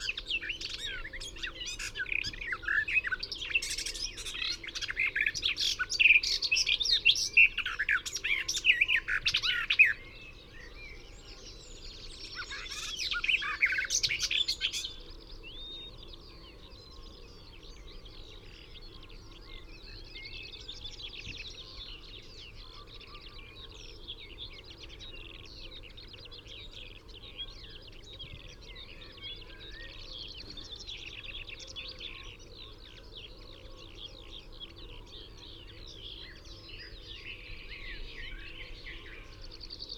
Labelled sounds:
Garden Warbler (Sylvia borin)
- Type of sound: song